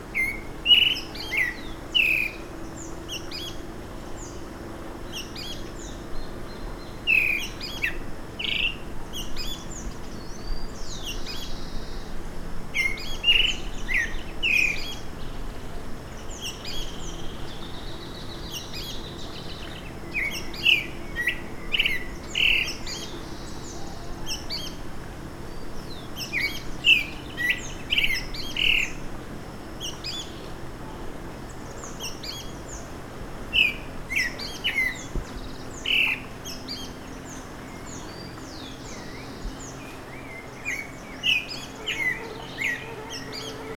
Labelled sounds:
Creamy-bellied Thrush (Turdus amaurochalinus)
- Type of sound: song